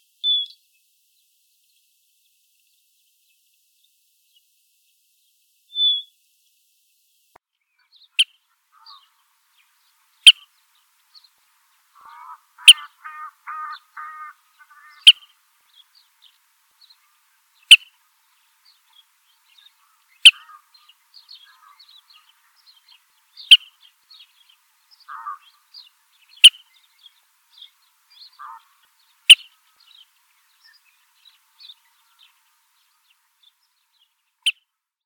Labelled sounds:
Cape Longclaw (Macronyx capensis)
- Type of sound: call
- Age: adult
- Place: City of Matlosana, Southern DC, North West, South Africa
- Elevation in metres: 1400
- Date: 2020-08-29 06:00
- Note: This a combination of two calls, made one after the other. Bird was in partial wetland grassy area. Started with normal plaintive cry (I have slightly shortened the gap between the two calls), then switching over to call I have not heard before